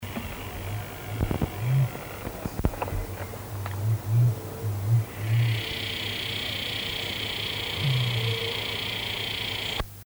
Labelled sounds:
Blue-billed Curassow (Crax alberti)
- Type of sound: song
- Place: Colombia Reserva Los Besotes_Vereda Los Besotes (Cerro Los Besotes), municipio Valledupar, Cesar, Colombia
- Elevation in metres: 370
- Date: 2001-05-27 07:00